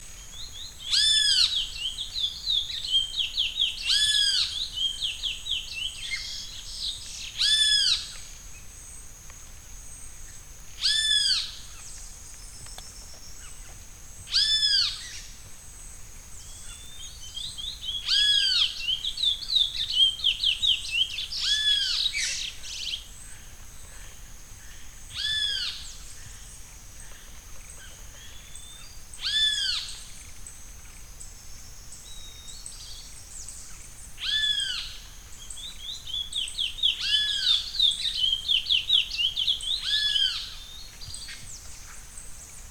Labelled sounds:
Chestnut-bellied Seed Finch (Sporophila angolensis)
- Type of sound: song
- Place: Carajás, Salobo area, Pará, Brazil
- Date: 2005-01-14 13:30
- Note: ID certainty 100%. (Archiv. tape 354 side A track 30 seq. B)